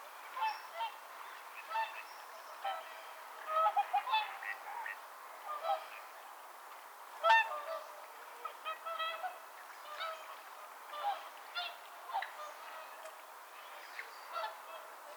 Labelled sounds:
Whooper Swan (Cygnus cygnus)